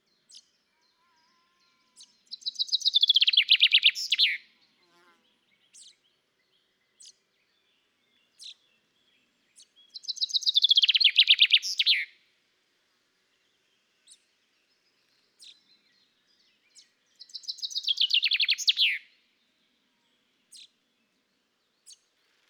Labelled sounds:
Common Chaffinch (Fringilla coelebs)
- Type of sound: song